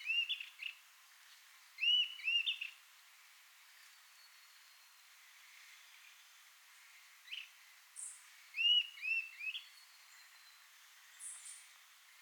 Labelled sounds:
Yungas Tyrannulet (Phyllomyias weedeni)